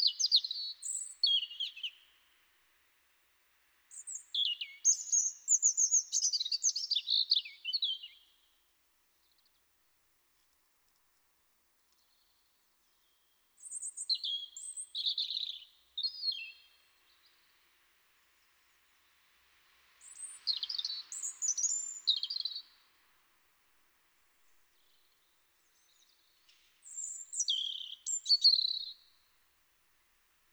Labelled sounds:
European Robin (Erithacus rubecula)